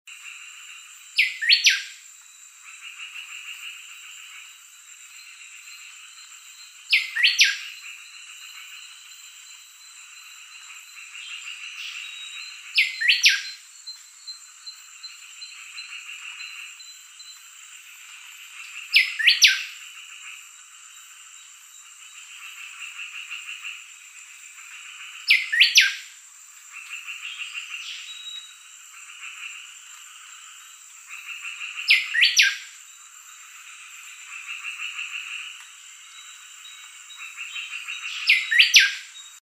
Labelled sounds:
Black-sided Robin (Poecilodryas hypoleuca)
- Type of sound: song
- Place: Nimbokrang, Indonesia
- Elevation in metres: 40
- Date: 2009-07-29